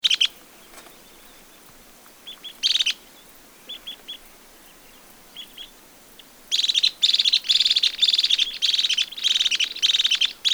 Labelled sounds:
Rufous-sided Pygmy Tyrant (Euscarthmus rufomarginatus)
- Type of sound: canto
- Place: Jalapão Eco Lodge, Sao Felix do Tocantins-TO, Tocantins, Brazil
- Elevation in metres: 270
- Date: 2016-03-03 08:05
- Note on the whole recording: remarks:Fotografia; perch-height:0.5m; habitat:Cerrado; recorder:Sony PCM-M10; microphone:Sennheiser ME-066; volume setting:6.; weather:Nublado